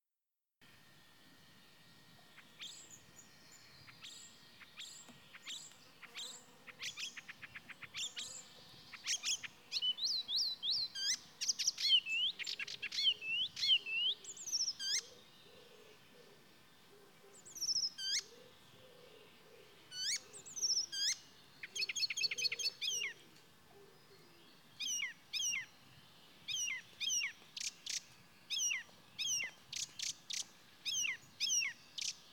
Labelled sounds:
Icterine Warbler (Hippolais icterina)
- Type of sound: song